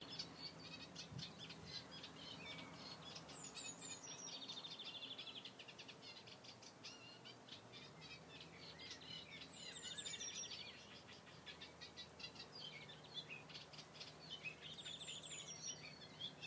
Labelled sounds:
Eurasian Reed Warbler (Acrocephalus scirpaceus)
- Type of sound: song
- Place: Bayreuth (near Goldkronach), Oberfranken, Bayern, Germany
- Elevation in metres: 460
- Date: 2018-05-28 15:50